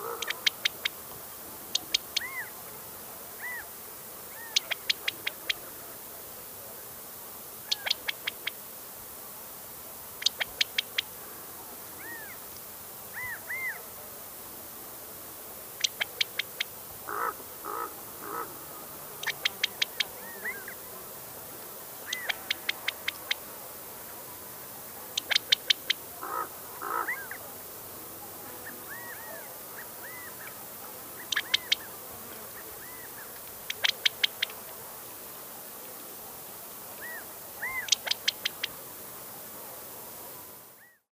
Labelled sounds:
California Quail (Callipepla californica)
- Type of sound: call